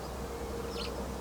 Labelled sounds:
Eurasian Tree Sparrow (Passer montanus)
- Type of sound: flight call
- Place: Wijk bij Duurstede, Wijk bij Duurstede, Utrecht, Netherlands
- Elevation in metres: 4
- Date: 2020-10-11 8:41
- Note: Flight call given during autumn migration. Olympus LS12 with 2 Primo EM172 mics